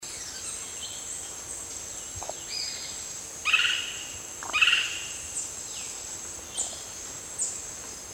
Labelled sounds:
Black-cheeked Woodpecker (Melanerpes pucherani)
- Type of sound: call
- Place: Esmeraldas: Canandé Botrosa Road end, Ecuador
- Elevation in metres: 350
- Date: 2004-10-29 14:00